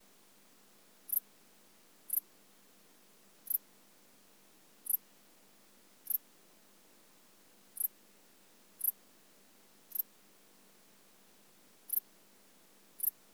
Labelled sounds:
Fischer's Bush-cricket (Pholidoptera fallax)
- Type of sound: calling song
- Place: Trieste, Caresana, Italy
- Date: 1991-07-29